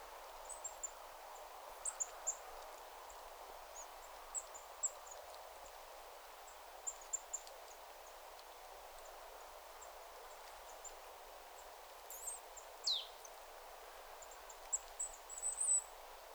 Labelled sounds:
Marsh Tit (Poecile palustris)
- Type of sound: call